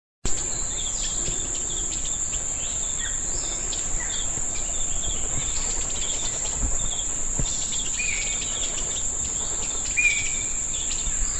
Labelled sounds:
Principe White-eye (Zosterops ficedulinus)
- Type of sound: song
- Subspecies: ficedulinus
- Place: Pico Mesa, Principe, Sao Tome
- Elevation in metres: 360
- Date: 2013-04-25 14:00
- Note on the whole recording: A flock was seen containing this species. It is decidedly rare and despite a pretty much well-forested island, I found it only once. It foraged high and low (to eye level) in primary forest